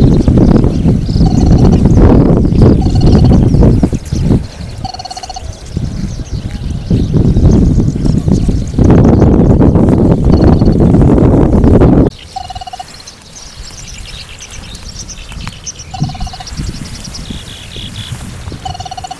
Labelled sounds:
Band-bellied Crake (Zapornia paykullii)
- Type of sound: song